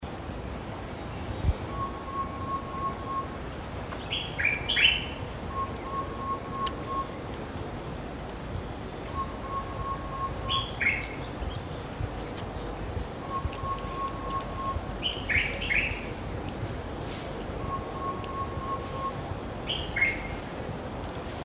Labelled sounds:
White-spotted Flufftail (Sarothrura pulchra)
- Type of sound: song
- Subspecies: pulchra
- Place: Abuko Nature Reserve, Gambia
- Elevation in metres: 15